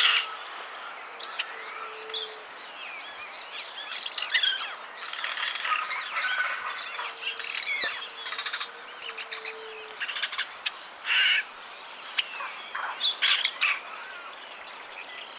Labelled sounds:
Great-tailed Grackle (Quiscalus mexicanus)
- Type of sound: call